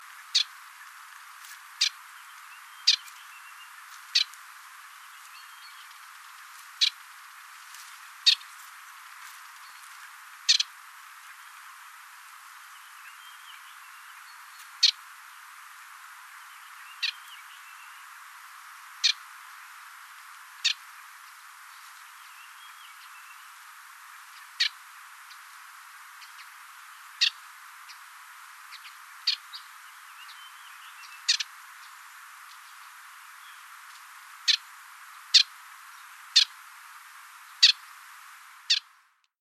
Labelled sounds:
Balearic Warbler (Curruca balearica)
- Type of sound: call
- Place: Cala Boquer, Pollença, Illes Balears, Illes Balears, Spain
- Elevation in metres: 60
- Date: 2017-03-08 08:30
- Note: Low Mediterranean scrubland vegetation with scattered Dwarf Palms in coastal valley